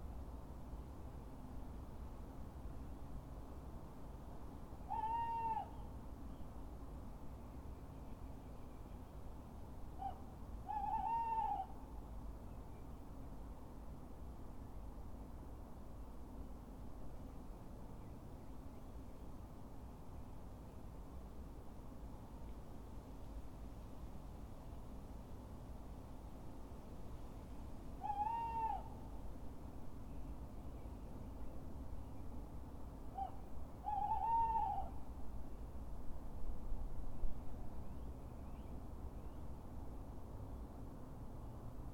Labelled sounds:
Tawny Owl (Strix aluco)